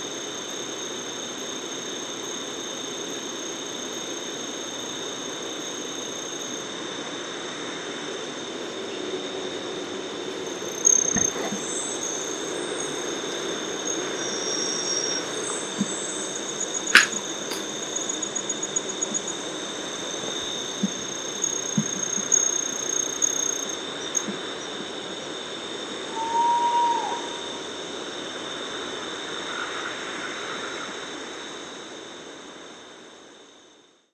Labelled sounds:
Spot-bellied Eagle-Owl (Bubo nipalensis)
- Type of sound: call